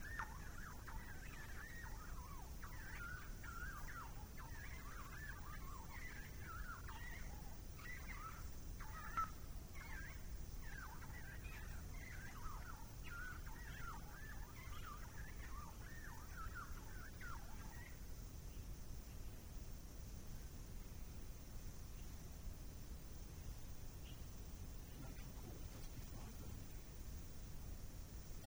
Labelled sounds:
Dusky Friarbird (Philemon fuscicapillus)
- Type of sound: song